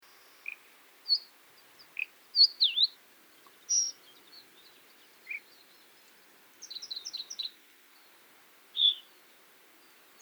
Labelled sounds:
Bluethroat (Luscinia svecica)
- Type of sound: song, subsong
- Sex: male
- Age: adult
- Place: Folldal, Hedmark, Norway
- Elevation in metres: 900
- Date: 2022-06-03 13:14